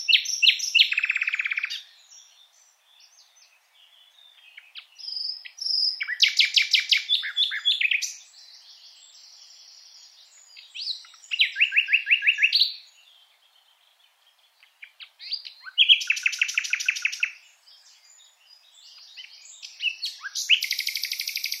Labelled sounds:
Common Nightingale (Luscinia megarhynchos)
- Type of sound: song